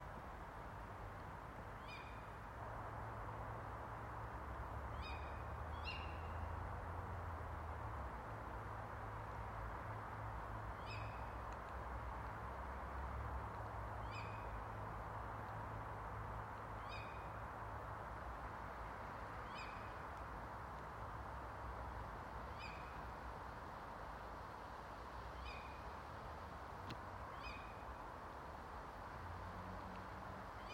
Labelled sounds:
Tawny Owl (Strix aluco)
- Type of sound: alarm call, call
- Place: Hällingsjö Sadelmakeri (near Uppsala), Uppsala, Uppsala län, Sweden
- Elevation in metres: 40
- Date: 2021-10-07 19:14